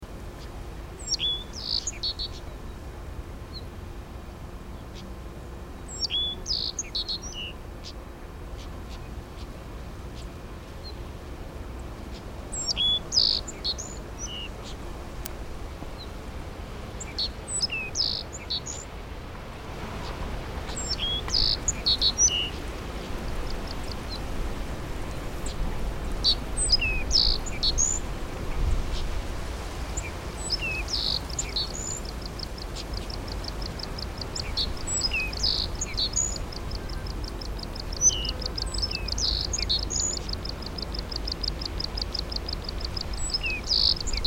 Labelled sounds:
Black-faced Bunting (Emberiza spodocephala)
- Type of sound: call
- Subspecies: sordida
- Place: Fields south of Shuhe, nr Lijiang, Yunnan, China
- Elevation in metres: 2420
- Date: 2012-06-13 10:00